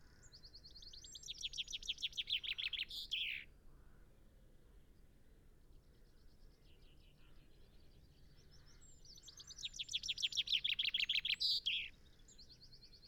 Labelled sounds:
Common Chaffinch (Fringilla coelebs)